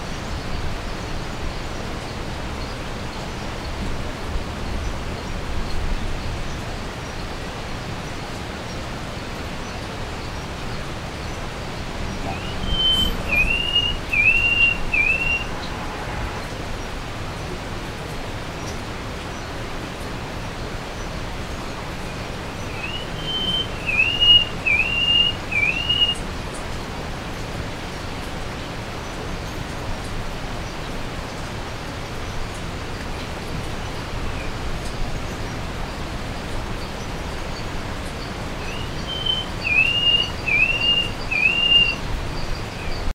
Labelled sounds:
Forest Rock Thrush (Monticola sharpei)
- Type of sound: song